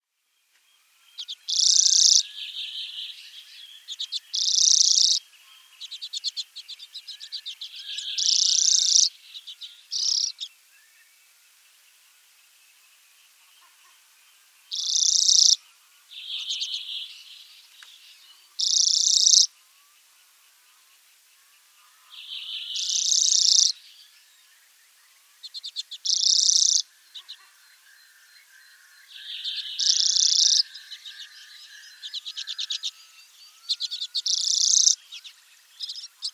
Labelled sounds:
Common Redpoll (Acanthis flammea)
- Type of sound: song
- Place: Vega, Nordland, Norway
- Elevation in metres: 20
- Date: 2017-05-04 07:00